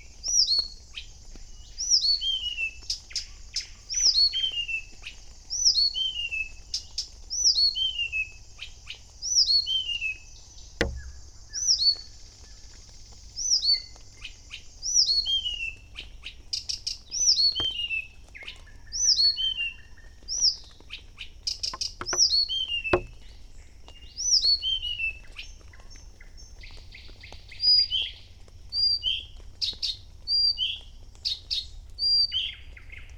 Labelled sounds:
Blyth's Reed Warbler (Acrocephalus dumetorum)
- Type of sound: song